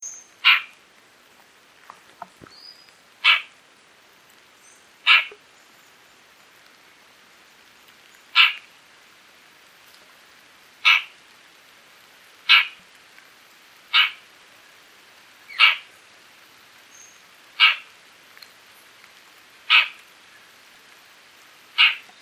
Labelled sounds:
Henna-capped Foliage-gleaner (Clibanornis rectirostris)
- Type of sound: alarm call, call
- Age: adult
- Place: Goiânia, Goiás, Fazenda Lageado, Brazil
- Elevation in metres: 900
- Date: 2021-06-11 11:11